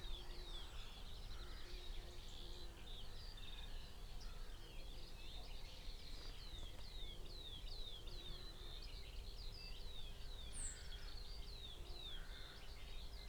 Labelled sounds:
Willow Warbler (Phylloscopus trochilus)